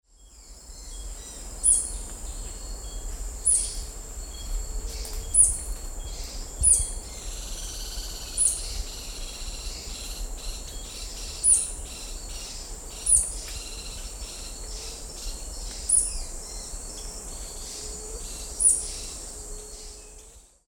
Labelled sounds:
Checker-throated Stipplethroat (Epinecrophylla fulviventris)
- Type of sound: alarm call
- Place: Esmeraldas: Playa de Oro, village and vicinity, Río Santiago, Ecuador
- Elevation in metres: 60
- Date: 1996-04-06